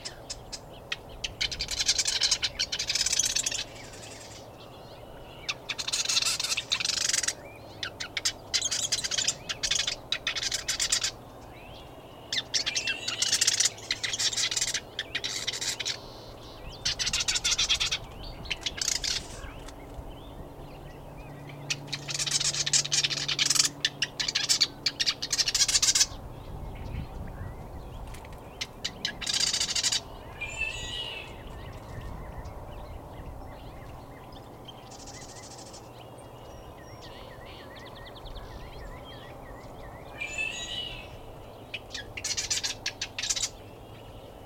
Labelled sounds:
Marsh Wren (Cistothorus palustris)
- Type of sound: song
- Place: Milton Road, Napa County, California, United States
- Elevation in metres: 0
- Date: 2017-02-26 07:00